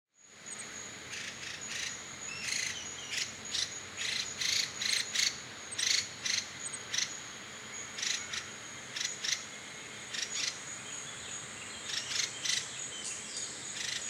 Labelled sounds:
Brown-backed Honeyeater (Ramsayornis modestus)
- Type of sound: call
- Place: Russell River NP, Queensland, Australia
- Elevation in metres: 10
- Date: 2020-01-21 07:30